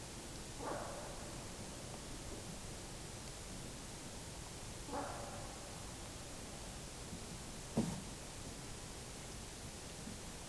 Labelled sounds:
Ural Owl (Strix uralensis)
- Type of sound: alarm call